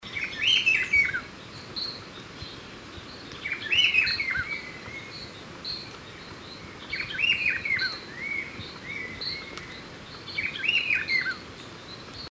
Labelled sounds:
Rufous-browed Peppershrike (Cyclarhis gujanensis)
- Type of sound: song
- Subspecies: virenticeps
- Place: Loja: Celica mts: E Alamor: Tierra Colorada, Ecuador
- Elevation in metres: 1700
- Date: 1991-02-09 07:30